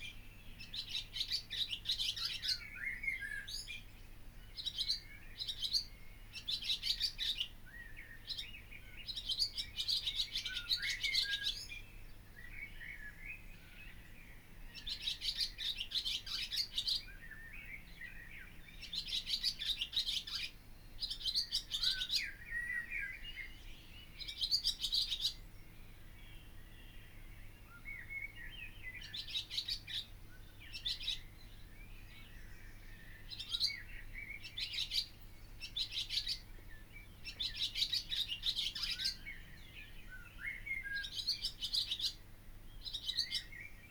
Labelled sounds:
Barn Swallow (Hirundo rustica)
- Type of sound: song